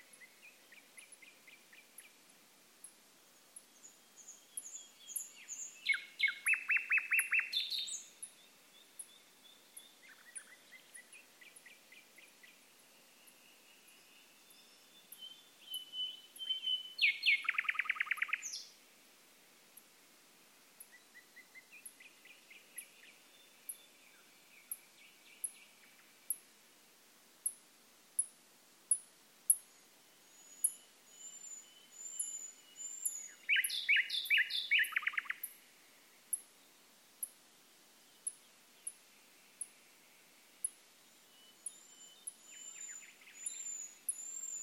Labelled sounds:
Common Nightingale (Luscinia megarhynchos)
- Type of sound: song